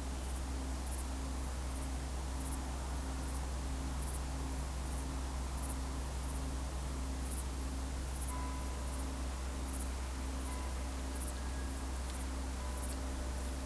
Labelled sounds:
Little Owl (Athene noctua)
- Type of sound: call